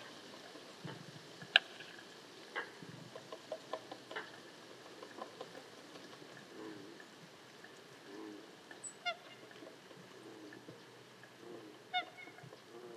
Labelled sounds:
American Coot (Fulica americana)